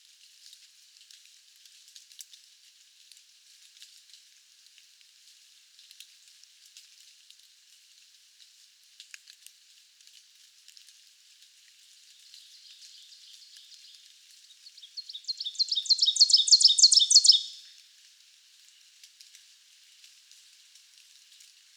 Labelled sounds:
Ovenbird (Seiurus aurocapilla)
- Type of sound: song